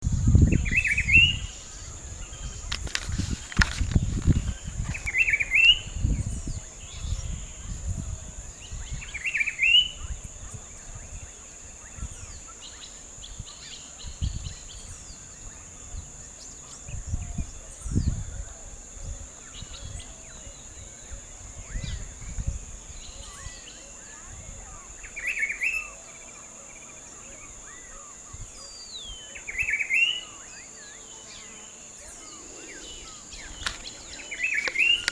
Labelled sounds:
Rufous-browed Peppershrike (Cyclarhis gujanensis)
- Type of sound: song
- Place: La Ensenada, Santa Bárbara, Honduras
- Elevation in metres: 650
- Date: 2016-05-29 08:30